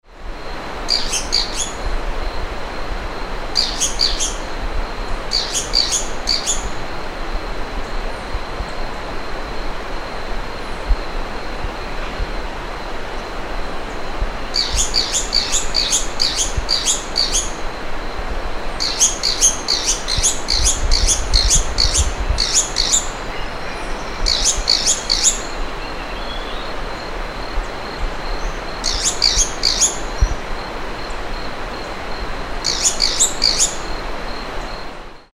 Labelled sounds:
Crested Ant Tanager (Habia cristata)
- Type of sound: call
- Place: Santuario Otun-Quimbaya, Pereira, Tolima, Colombia
- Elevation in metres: 2100
- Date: 2010-02-02 9:45